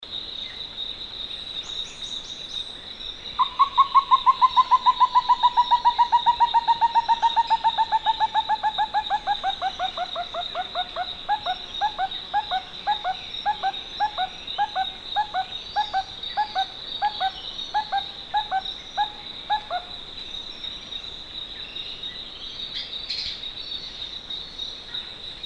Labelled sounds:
Stresemann's Bristlefront (Merulaxis stresemanni)
- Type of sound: song, song after playback
- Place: Brazil Balbina forest, Bandeira, MG, Brazil
- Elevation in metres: 850
- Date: 2009-10-19 07:40